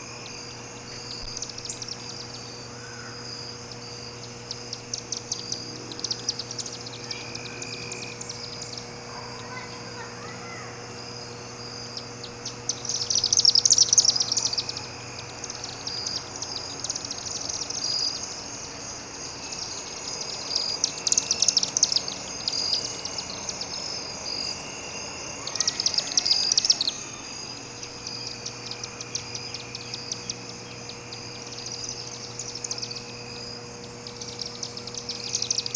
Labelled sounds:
Chimney Swift (Chaetura pelagica)
- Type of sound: call